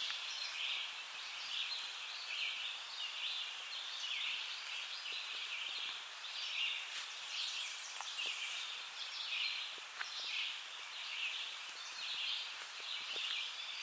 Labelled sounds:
Ovenbird (Seiurus aurocapilla)
- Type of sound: song